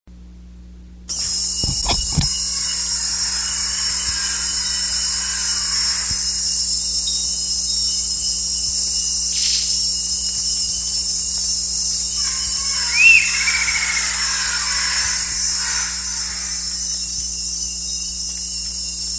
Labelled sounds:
Curve-billed Scythebill (Campylorhamphus procurvoides)
- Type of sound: song, dusk song, harsh notes
- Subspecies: multostriatus
- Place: Brazil Cristalino Jungle Lodge, MT, Brazil
- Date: 2002-06-23 17:50